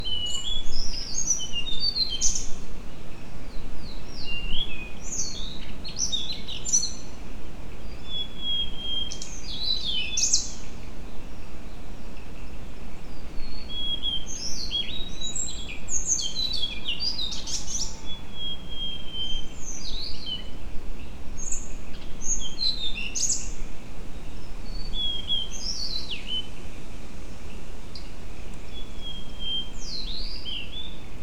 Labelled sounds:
White-bellied Blue Robin (Sholicola albiventris)
- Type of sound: song
- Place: Kodaikanal, Dindigul, Tamil Nadu, India
- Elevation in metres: 2100
- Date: 2018-07-20 06:00